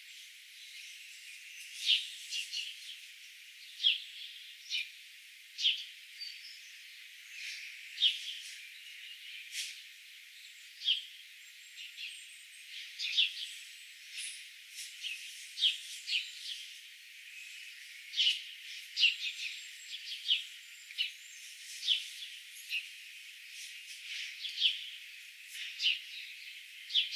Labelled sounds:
House Sparrow (Passer domesticus)